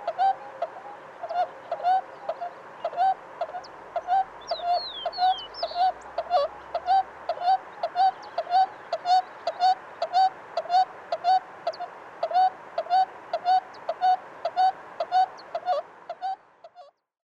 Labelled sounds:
Grey-breasted Seedsnipe (Thinocorus orbignyianus)